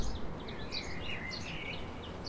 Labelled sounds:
Common Blackbird (Turdus merula)
- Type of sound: song
- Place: Tarragonès (near Cambrils), Tarragona, Catalunya, Spain
- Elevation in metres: -1960
- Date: 2020-06-12 07:30